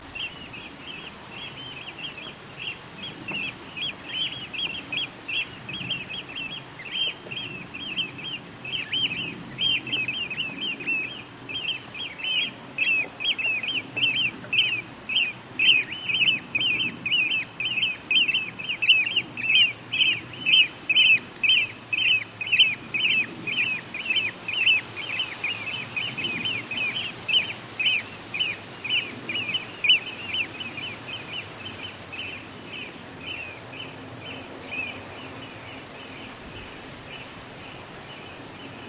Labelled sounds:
Eurasian Oystercatcher (Haematopus ostralegus)
- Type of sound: call
- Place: Kikkertstraat (near De Cocksdorp), Texel, Noord-Holland, Netherlands
- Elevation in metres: 0
- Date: 2018-08-17 20:00